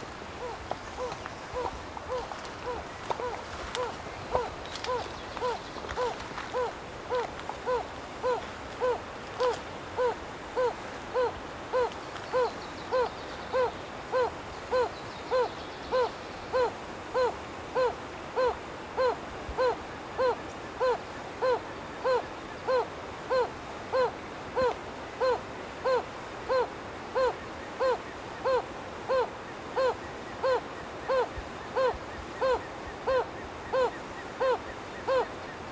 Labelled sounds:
Jocotoco Antpitta (Grallaria ridgelyi)